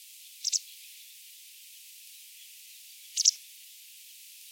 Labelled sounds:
White Wagtail (Motacilla alba)
- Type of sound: flight call
- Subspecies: yarrellii
- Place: Highland, Scotland, United Kingdom
- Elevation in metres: 140
- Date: 2016-05-08 11:00